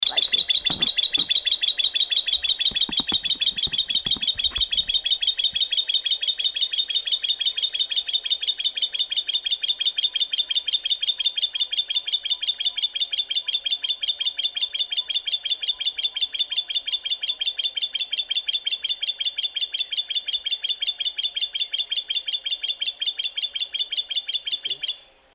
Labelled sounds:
Banded Prinia (Prinia bairdii)
- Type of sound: song
- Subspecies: bairdii
- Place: Mount Cameroon, Cameroon
- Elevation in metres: 1300
- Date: 2012-03-27
- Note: A bit of bad mic handling as I tried to get my bins up while recording and fumbled the mic